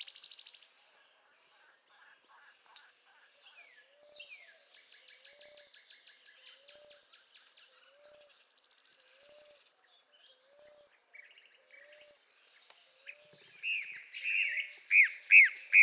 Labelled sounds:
Brown-crested Flycatcher (Myiarchus tyrannulus)
- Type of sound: call